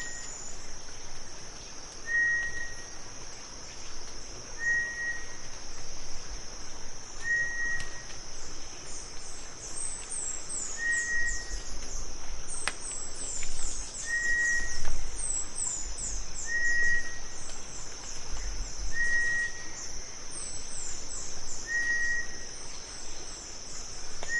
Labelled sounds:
Bartlett's Tinamou (Crypturellus bartletti)
- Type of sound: song